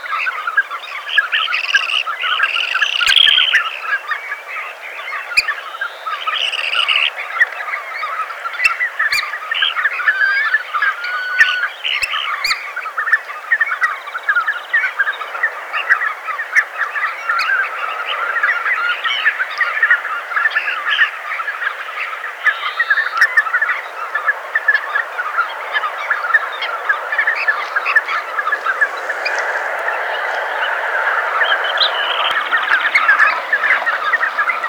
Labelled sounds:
Red Knot (Calidris canutus)
- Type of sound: call, song
- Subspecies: islandica
- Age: adult
- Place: Lakjosen, Tisnes, Tromsø, Troms og Finnmark, Norway
- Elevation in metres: 0
- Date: 2020-05-17 18:30
- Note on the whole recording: Flock of ab 470 birds feeding and talking on mudflat. MixPre3 II Telinga small parabola stereo-mic